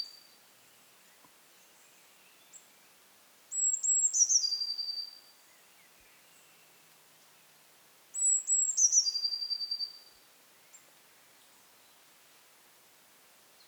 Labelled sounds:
Eurasian Blue Tit (Cyanistes caeruleus)
- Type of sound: song